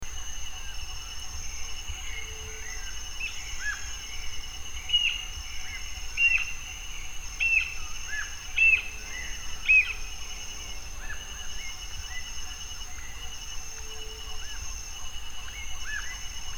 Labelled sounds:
White-throated Woodcreeper (Xiphocolaptes albicollis)
- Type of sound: song
- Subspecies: albicollis
- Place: Forestal Belga (Cruce Caballero), San Pedro, Misiones, Argentina
- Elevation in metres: 420
- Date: 2019-10-12 10:00
- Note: BLL523-30 "AVES ARGENTINAS/AOP Inventario Fauna"